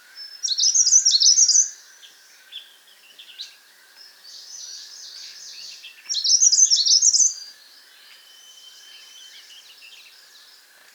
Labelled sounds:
Davison's Leaf Warbler (Phylloscopus intensior)
- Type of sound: song